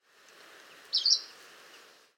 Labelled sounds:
Hume's Leaf Warbler (Phylloscopus humei)
- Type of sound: call
- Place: Arrondissement de la Rochelle (near Saint-Clément-des-Baleines), Charente-Maritime, Nouvelle-Aquitaine, France
- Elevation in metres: 0
- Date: 2022-01-23 13:00